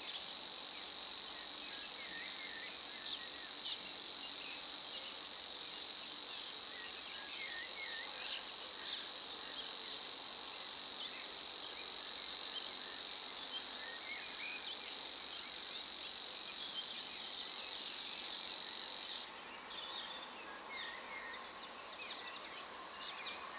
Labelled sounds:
Savi's Warbler (Locustella luscinioides)